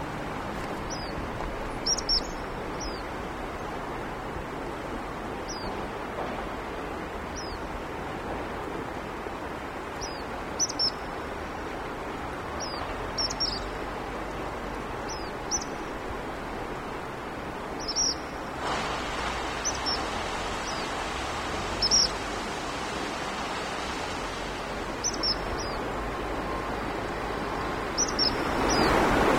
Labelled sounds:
Black Phoebe (Sayornis nigricans)
- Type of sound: song